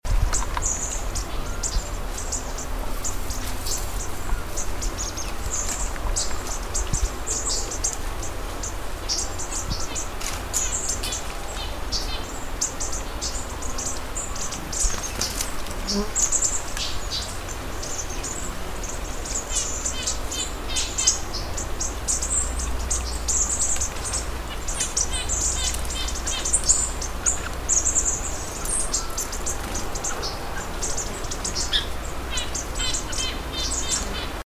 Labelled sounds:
American Bushtit (Psaltriparus minimus)
- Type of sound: call
- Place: Rocky Point Bird Observatory, Metchosin, Vancouver Island, BC, Canada
- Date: 2012-08-20 12:15